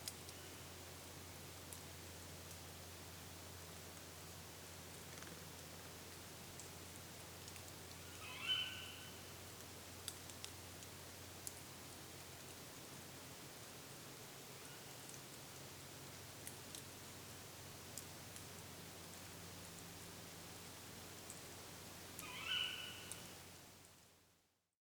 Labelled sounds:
Tawny Owl (Strix aluco)
- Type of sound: call